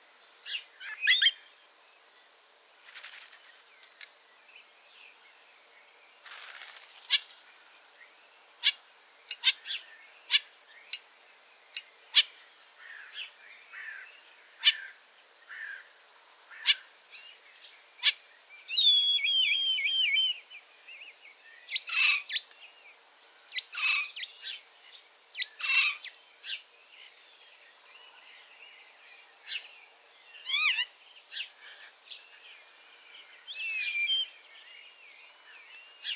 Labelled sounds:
Common Starling (Sturnus vulgaris)